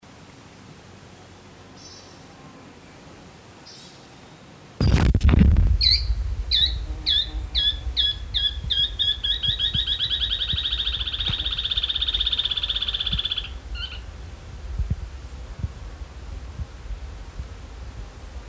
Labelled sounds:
Brown-rumped Tapaculo (Scytalopus latebricola)
- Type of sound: call, song
- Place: Magdalena: San Lorenzo ridge, Sierra Nevada de Santa Marta, Colombia
- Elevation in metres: 2220
- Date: 2007-02-11 10:25
- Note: Humid forest. Krabbe (2008) cut 1. Tape reference: B 190-192